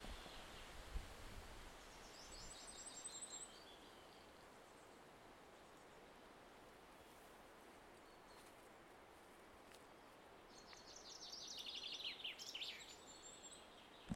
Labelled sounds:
Common Firecrest (Regulus ignicapilla)
- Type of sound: aberrant, song
- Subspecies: ignicapilla
- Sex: male
- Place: Trolleken, Ölands northern cape, Borgholm Municipality, Kalmar län, Sweden
- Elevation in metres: 10
- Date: 2020-06-06 13:30